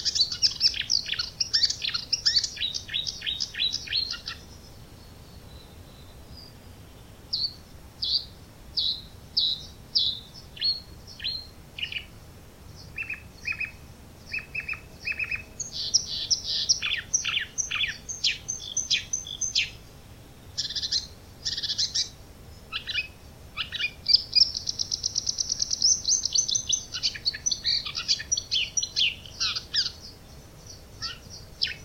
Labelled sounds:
Marsh Warbler (Acrocephalus palustris)
- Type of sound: song